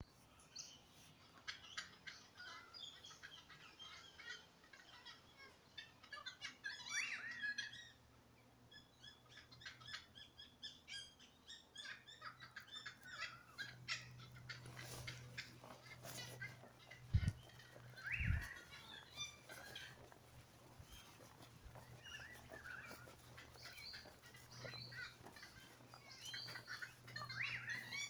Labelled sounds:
Noisy Friarbird (Philemon corniculatus)
- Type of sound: song
- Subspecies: monachus
- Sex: male
- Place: Faulconbridge, Blue Mountains City Council, New South Wales, Australia
- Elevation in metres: 480
- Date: 2018-11-17 11:33
- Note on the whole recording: I was on the ground, it was in a maple? tree near the street in a front yard, although I didn't see it amongst the foliage. I have heard it before in this location. Continues from XC443082, which I played back, although it wasn't loud